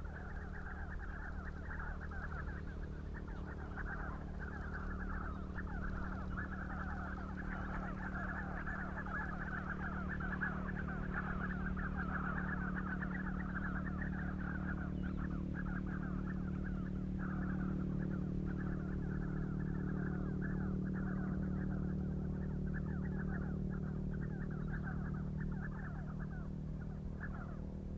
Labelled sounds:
Spotted Sandgrouse (Pterocles senegallus)
- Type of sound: call